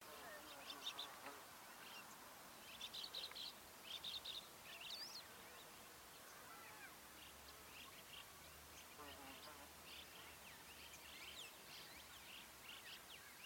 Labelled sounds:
Yemen Serin (Crithagra menachensis)
- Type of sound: call
- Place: Tanomah, Tanomah, Aseer Province, Saudi Arabia
- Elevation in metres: 2300
- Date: 2020-07-09 18:00